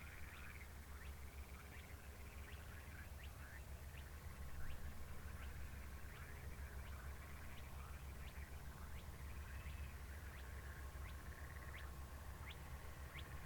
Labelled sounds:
Spotted Crake (Porzana porzana)
- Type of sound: song